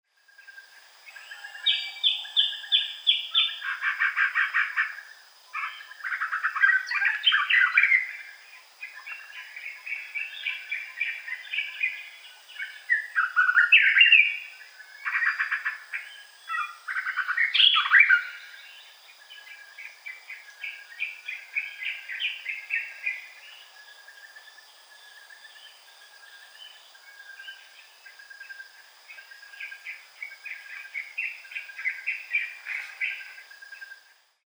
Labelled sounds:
Little Greenbul (Eurillas virens)
- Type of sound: call, song
- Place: The Neck, Bwindi NP, Kinkiizi, Kanungu, Western Region, Uganda
- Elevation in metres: 1500
- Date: 2015-02-28 15:50
- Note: One individual vocalizing from low branches at forest edge. Habitat: primary evergreen forest